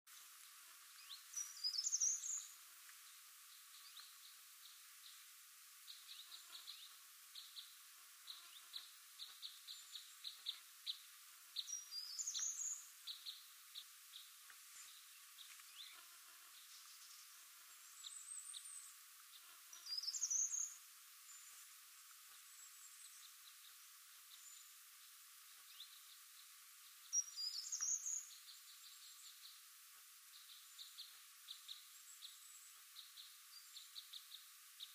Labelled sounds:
Short-toed Treecreeper (Certhia brachydactyla)
- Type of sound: call, song
- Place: refugio de la serpiente, estepa, Sevilla, Andalucía, Spain
- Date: 2015-12-21